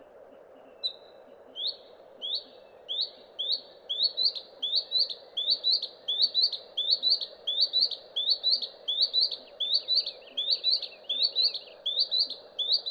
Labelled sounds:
Bluethroat (Luscinia svecica)
- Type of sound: song
- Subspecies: cyanecula
- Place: Tohmajärvi, Central Karelia, North Karelia, Finland
- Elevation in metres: 70
- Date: 2018-05-12 08:15
- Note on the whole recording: Original recording in the 4-5 m high willow brusch